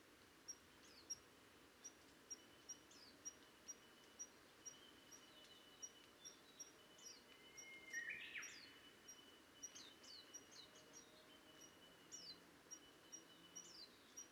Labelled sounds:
Siberian Blue Robin (Larvivora cyane)
- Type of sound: song